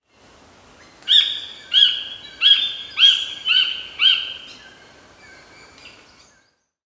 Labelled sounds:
Yellow-spotted Honeyeater (Meliphaga notata)
- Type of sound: song
- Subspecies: mixta
- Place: Twin Bridges (near Rossville), Cook Shire, Queensland, Australia
- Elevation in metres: 200
- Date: 2018-09-05 07:00